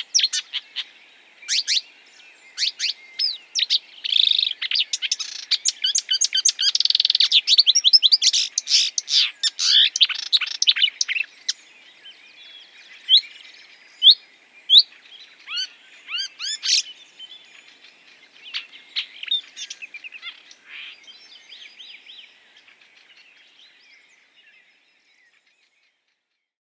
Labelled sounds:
Marsh Warbler (Acrocephalus palustris)
- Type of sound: song